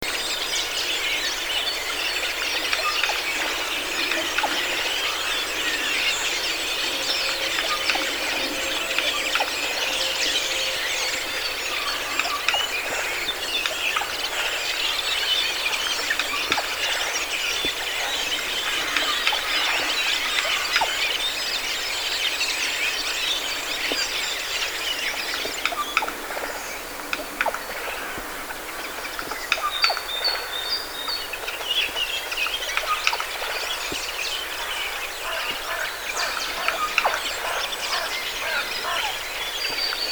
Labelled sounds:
Redwing (Turdus iliacus)
- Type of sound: subsong
- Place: Panbos, Katwijk, Zuid-Holland, Netherlands
- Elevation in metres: 8
- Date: 2012-03-14 10:45
- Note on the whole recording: chorus of a flock of approx. 30 subsinging birds in treetops